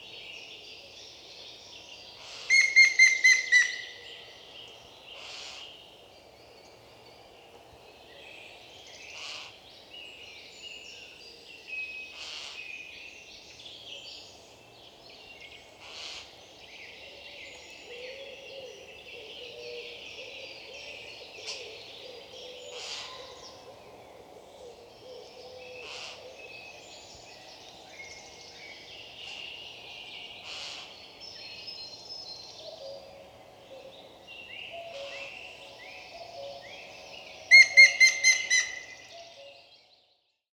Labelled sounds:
Grey-headed Woodpecker (Picus canus)
- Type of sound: song